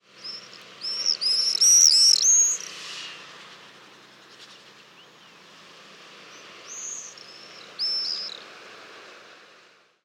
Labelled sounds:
Common Swift (Apus apus)
- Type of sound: flight call
- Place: Arrondissement de Calvi (near L'Île-Rousse), Haute-Corse, Corse, France
- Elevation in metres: 20
- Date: 2021-06-23 09:30